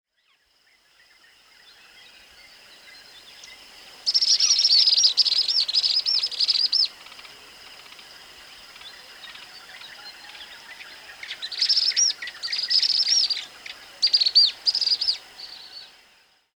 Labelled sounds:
Asian Palm Swift (Cypsiurus balasiensis)
- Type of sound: song
- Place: Kratie, Cambodia
- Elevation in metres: 100